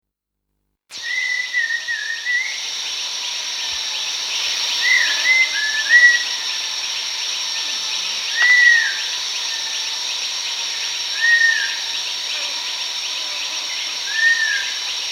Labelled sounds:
Rufous-tailed Shama (Copsychus pyrropygus)
- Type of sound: song
- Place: Danum Valley, Sabah, Borneo, Malaysia
- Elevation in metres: 280